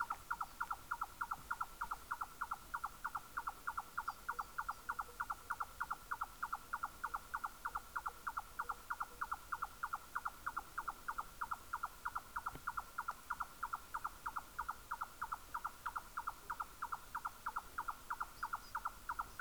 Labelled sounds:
Red-necked Nightjar (Caprimulgus ruficollis)
- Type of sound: call
- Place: Monfragüe (near Torrejón el Rubio), Cáceres, Extremadura, Spain
- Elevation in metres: 300
- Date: 2023-05-18 22:00